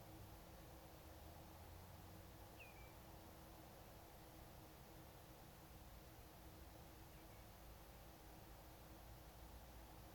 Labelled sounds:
Common Redshank (Tringa totanus)
- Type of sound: nocturnal flight call
- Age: adult
- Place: Great Britain (near Ashton-in-Makerfield), Greater Manchester, England, United Kingdom
- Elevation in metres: 50
- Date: 2021-03-24 01:37
- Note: recorded on unattended Olympus LS-P4 in suburban garden